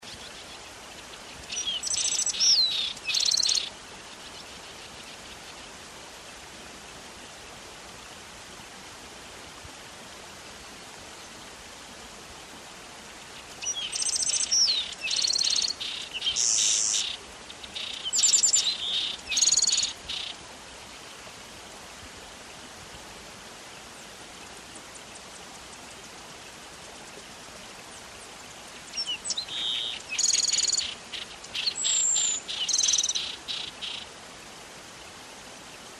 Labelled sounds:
Grass Wren (Cistothorus platensis)
- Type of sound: call, song
- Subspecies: aequatorialis
- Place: Ecuador Bosque Protector Cooperativa Jima, Gualaquiza, Morona Santiago, Ecuador
- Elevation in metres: 3000
- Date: 2013-04-17 06:30